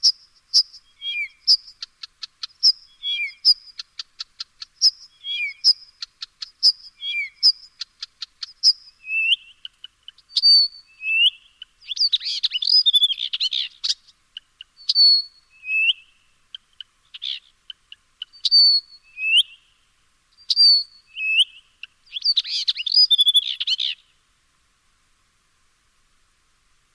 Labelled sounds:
Blyth's Reed Warbler (Acrocephalus dumetorum)
- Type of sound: song